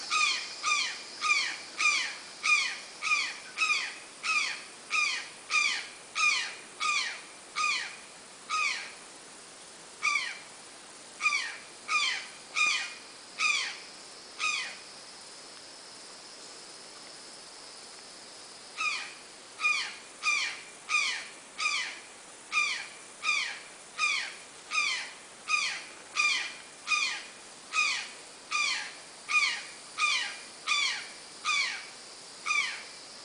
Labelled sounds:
Azure Jay (Cyanocorax caeruleus)
- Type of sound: song
- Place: Doutor Pedrinho, Doutor Pedrinho, Santa Catarina, Brazil
- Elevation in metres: 500
- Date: 2013-02-24 14:40